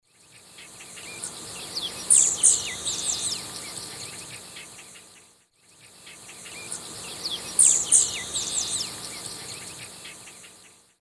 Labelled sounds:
Band-tailed Sierra Finch (Porphyrospiza alaudina)
- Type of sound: subsong
- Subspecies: humboldti
- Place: Guayas: Salinas, Ecuador
- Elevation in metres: 10
- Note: Moore et al. 2013: Bird Sounds of Ecuador DVD looped once